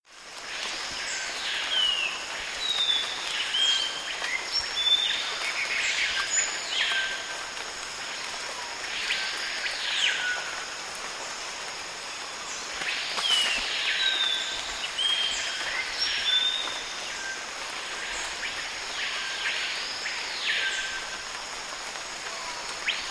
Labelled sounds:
Epaulet Oriole (Icterus cayanensis)
- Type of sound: song
- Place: 'piste Armontabo', piste de Saut Maripa, Saint-Georges, French Guiana
- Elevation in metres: 90
- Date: 2019-02-26 08:00
- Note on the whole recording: Not sure if it is the Crysocephalus subspecie that is involved. Vocal distinctions between both is a very confusing matter to me